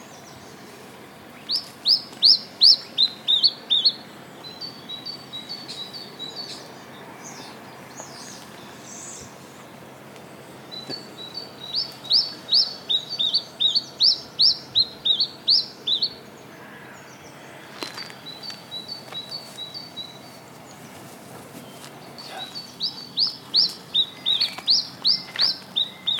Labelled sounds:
Common Chiffchaff (Phylloscopus collybita)
- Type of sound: aberrant, song
- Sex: male
- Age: adult
- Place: Schwanenbrücke Potsdam (near Potsdam), Brandenburg, Germany
- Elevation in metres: 30
- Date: 2024-04-01 12:30
- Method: in the hand